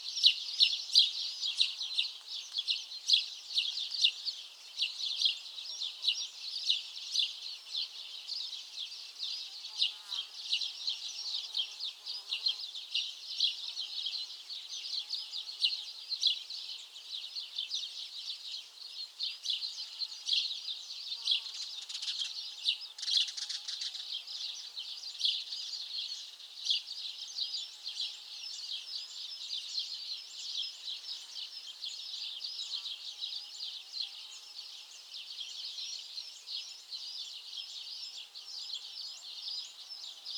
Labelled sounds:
Spanish Sparrow (Passer hispaniolensis)